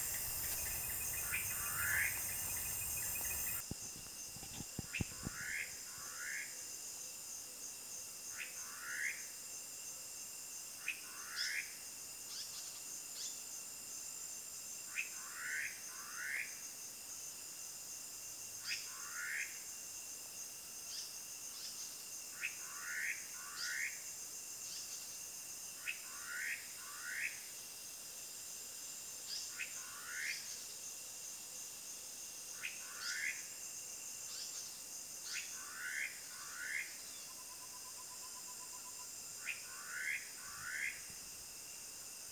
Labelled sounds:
Finsch's Rufous Thrush (Stizorhina finschi)
- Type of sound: masl approx call